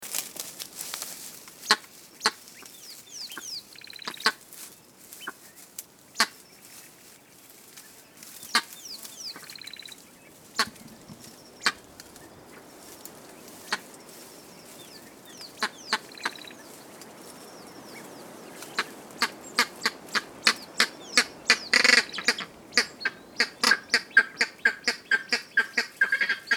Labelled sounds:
Crested Guineafowl (Guttera pucherani)
- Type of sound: call
- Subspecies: edouardi
- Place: Mkhuze Game Reserve, Kwazulu-Natal, South Africa
- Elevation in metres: 120
- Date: 2019-11-07 08:34